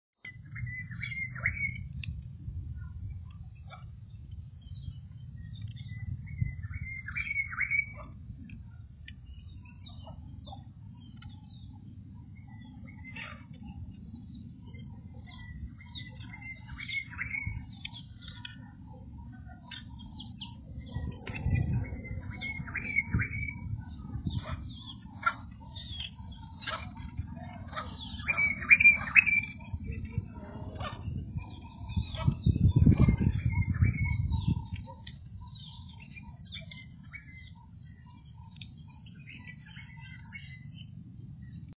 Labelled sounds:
White-browed Robin-Chat (Cossypha heuglini)
- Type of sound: call
- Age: adult
- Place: Matsangoni, Bahari, Kilifi County, Kenya
- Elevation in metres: 10
- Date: 2020-09-23 17:00